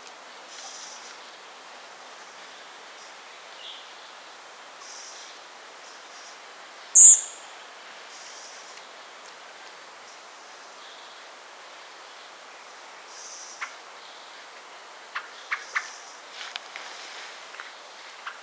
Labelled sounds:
Eyebrowed Thrush (Turdus obscurus)
- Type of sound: call